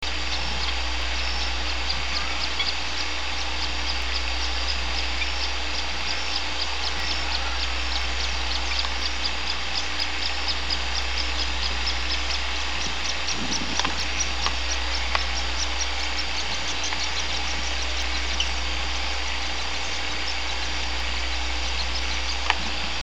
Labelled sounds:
Purple Gallinule (Porphyrio martinica)
- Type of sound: call
- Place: Parque Dois Irmãos, Recife, Pernambuco, Brazil
- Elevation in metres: 0
- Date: 2006-10-08 8:00